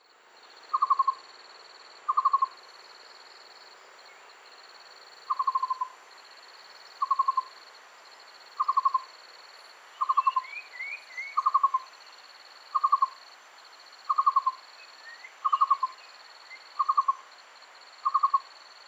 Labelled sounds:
Blue-throated Barbet (Psilopogon asiaticus)
- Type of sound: song
- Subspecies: davisoni
- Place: Nam Kat Yorla Pa (resort area), Oudomxay, Laos
- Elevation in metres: 750
- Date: 2020-06-13 08:30
- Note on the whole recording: Background species incl. Crow-billed Drongo?